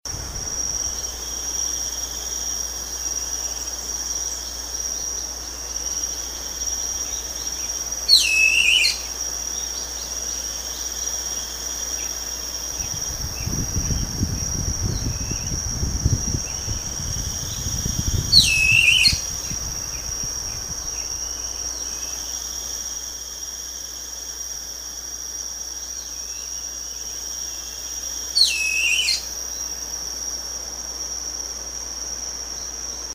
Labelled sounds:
Brown-eared Bulbul (Hypsipetes amaurotis)
- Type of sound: call, song
- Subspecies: nagamichii
- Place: Lanyu Island, Taiwan
- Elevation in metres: 30
- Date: 2009-04-21 14:00